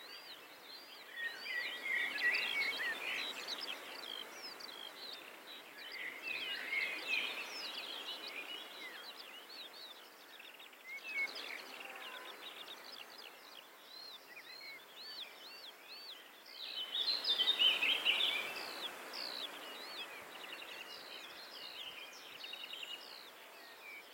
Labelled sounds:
Eurasian Skylark (Alauda arvensis)
- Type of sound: song